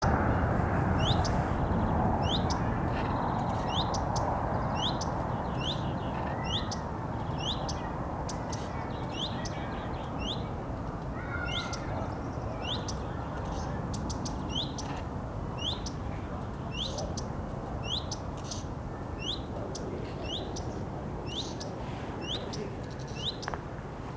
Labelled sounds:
Common Redstart (Phoenicurus phoenicurus)
- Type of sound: alarm call
- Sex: male
- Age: adult
- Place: Cheboksary, Gorod Cheboksary, Chuvashia, Russian Federation
- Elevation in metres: 150
- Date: 2020-06-21 18:30
- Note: issue such a cry when he sees a cat